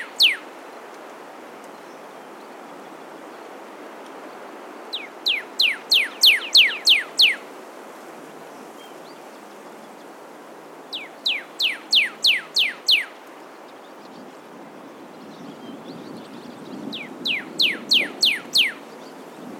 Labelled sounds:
Pyrrhuloxia (Cardinalis sinuatus)
- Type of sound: song